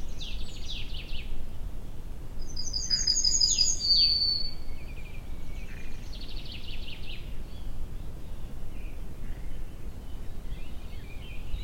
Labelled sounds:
Yellowhammer (Emberiza citrinella)
- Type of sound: song